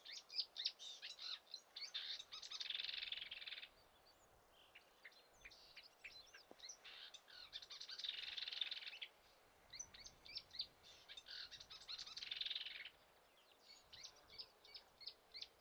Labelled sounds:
Marsh Warbler (Acrocephalus palustris)
- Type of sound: song